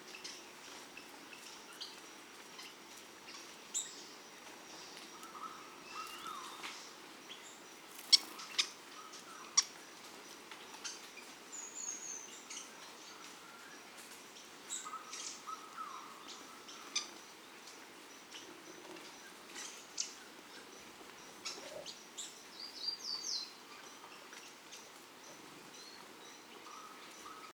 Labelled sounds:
Oustalet's Tyrannulet (Phylloscartes oustaleti)
- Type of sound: call